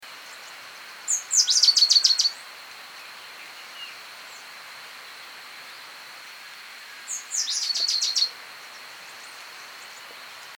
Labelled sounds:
Pale-headed Brushfinch (Atlapetes pallidiceps)
- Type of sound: song
- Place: Yunguilla NR, Azuay, Ecuador
- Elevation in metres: 1800
- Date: 2018-04-06